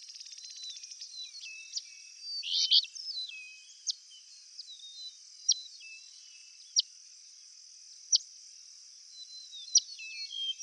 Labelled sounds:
Eastern Phoebe (Sayornis phoebe)